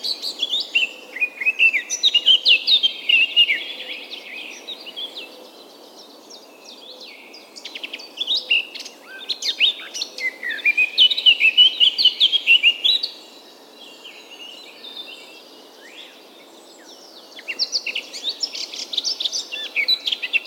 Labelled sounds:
Eurasian Blackcap (Sylvia atricapilla)
- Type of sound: song